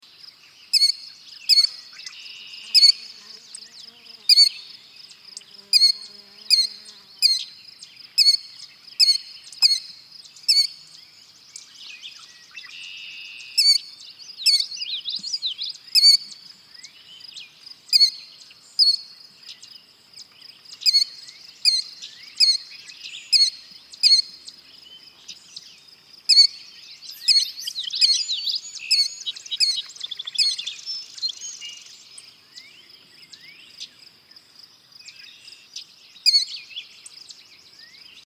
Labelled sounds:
Killdeer (Charadrius vociferus)
- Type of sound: call
- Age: adult
- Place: Lancy Brook Wetlands Brookline / Mason, Hillsborough County, New Hampshire, United States
- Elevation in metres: 110
- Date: 2020-06-20 15:00